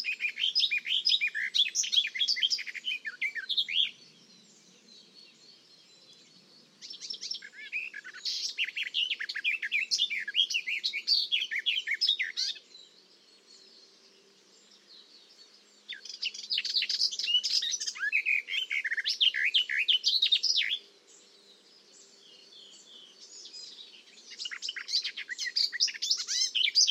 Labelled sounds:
Garden Warbler (Sylvia borin)